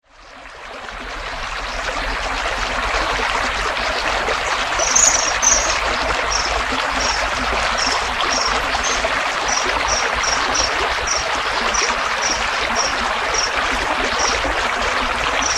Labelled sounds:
Common Kingfisher (Alcedo atthis)
- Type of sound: call
- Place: Zlatinata, Strelcha, Pazardzhik Province, Bulgaria
- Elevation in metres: 480
- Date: 2015-08-04 17:16